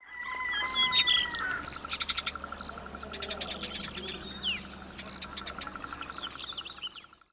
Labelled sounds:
Eurasian Tree Sparrow (Passer montanus)
- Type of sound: alarm call
- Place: Hammam Bourguiba, Ain Draham, Jendouba, Tunisia
- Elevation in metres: 150
- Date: 2015-05-14 07:30
- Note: 2 birds flushed from a cereal field